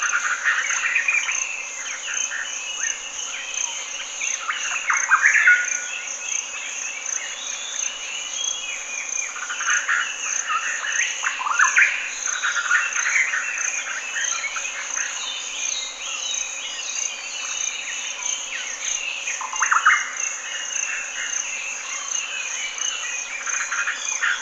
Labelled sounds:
Eastern Nicator (Nicator gularis)
- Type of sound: song